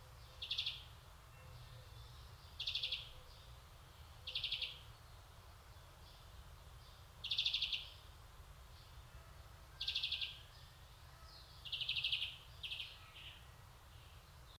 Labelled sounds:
European Greenfinch (Chloris chloris)
- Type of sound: song